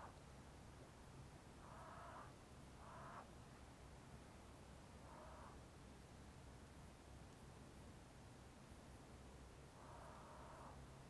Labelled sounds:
Grey Heron (Ardea cinerea)
- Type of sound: nocturnal flight call